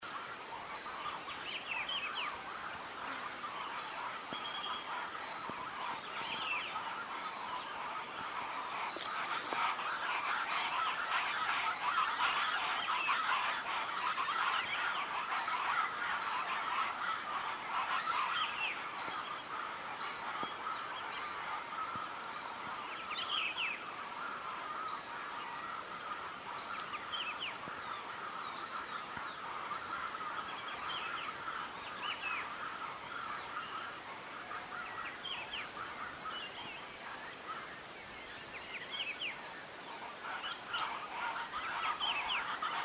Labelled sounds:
Rufous-headed Chachalaca (Ortalis erythroptera)
- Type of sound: alarm call
- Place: Carretera El Cisne - Ambocas, Loja, Ecuador
- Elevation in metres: 1300
- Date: 2010-12-27 08:30